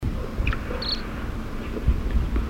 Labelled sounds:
Least Sandpiper (Calidris minutilla)
- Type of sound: call, calls when flushed
- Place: Guayas: Manglares de Churute, Ecuador
- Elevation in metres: 0
- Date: 1991-12-07